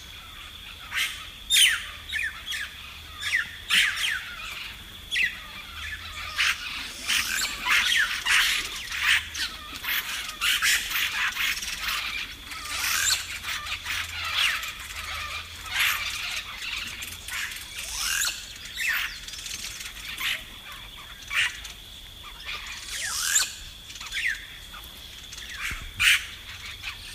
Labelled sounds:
Red-rumped Cacique (Cacicus haemorrhous)
- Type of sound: call